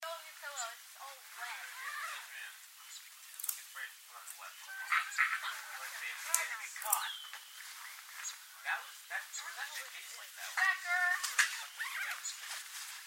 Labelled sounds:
Magnolia Warbler (Setophaga magnolia)
- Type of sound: call
- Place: Ten Mile River Scout Reservation, Narrowsburg, Tusten, New York, United States
- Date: 2013-05-18 20:00